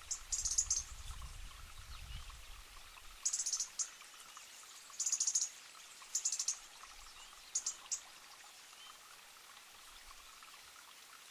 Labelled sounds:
European Robin (Erithacus rubecula)
- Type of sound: call